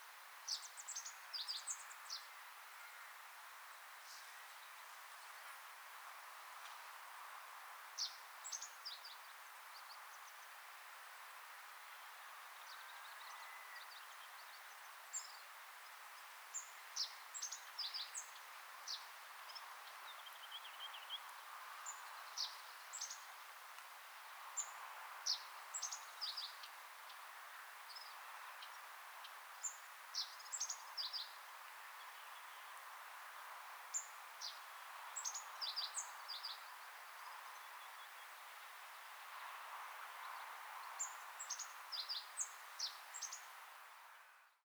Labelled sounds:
Rock Bunting (Emberiza cia)
- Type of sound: subsong